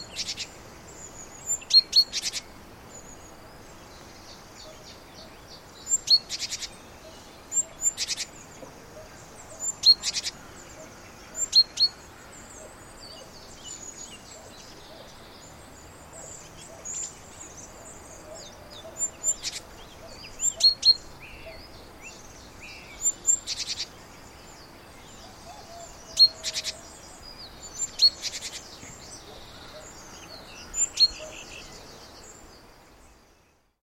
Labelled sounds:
Great Tit (Parus major)
- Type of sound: call